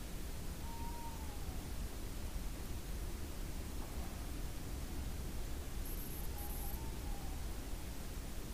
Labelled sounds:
Tawny Owl (Strix aluco)
- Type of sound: call
- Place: Poelhuis Boerderijcamping (near Winterswijk Meddo), Winterswijk, Gelderland, Netherlands
- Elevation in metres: 30
- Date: 2022-05-02 23:28